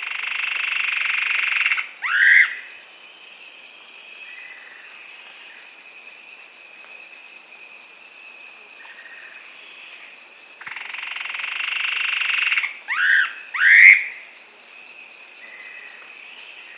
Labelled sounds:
Cryptic Treehunter (Cichlocolaptes mazarbarnetti)
- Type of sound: dawn song